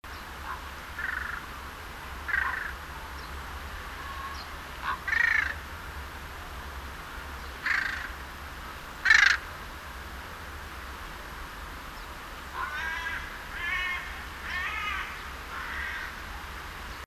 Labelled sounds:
Hooded Crow (Corvus cornix)
- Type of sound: alarm call, flight call
- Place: Warszawa (near Warsaw), Warszawa, Masovian Voivodeship, Poland
- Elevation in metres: 70
- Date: 2013-10-28 15:00
- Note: Hooded Crow mobbed Raven